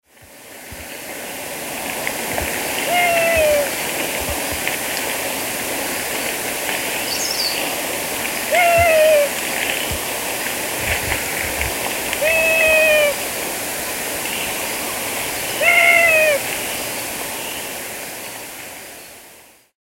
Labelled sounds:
Mrs. Hume's Pheasant (Syrmaticus humiae)
- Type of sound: song
- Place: Mount Victoria, Myanmar
- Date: 2003-12-28